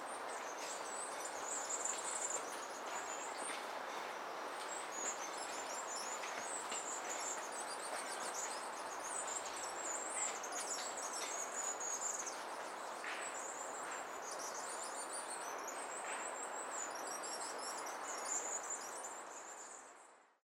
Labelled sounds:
Lovely Fairywren (Malurus amabilis)
- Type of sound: call